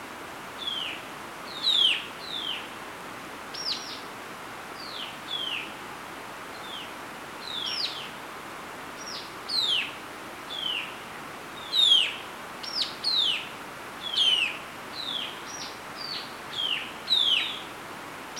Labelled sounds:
White-capped Tanager (Sericossypha albocristata)
- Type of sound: call